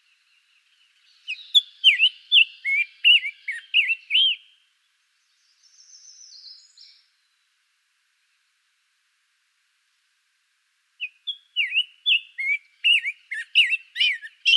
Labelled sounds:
Black-headed Grosbeak (Pheucticus melanocephalus)
- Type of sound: song